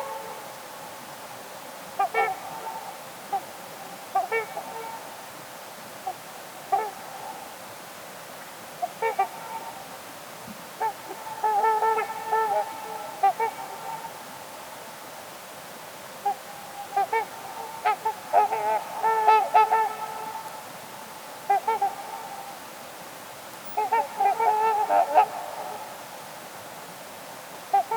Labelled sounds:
Trumpeter Swan (Cygnus buccinator)
- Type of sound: call